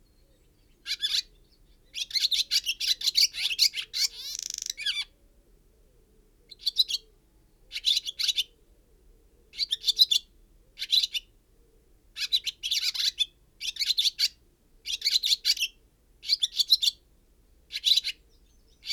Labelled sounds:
Barn Swallow (Hirundo rustica)
- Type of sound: song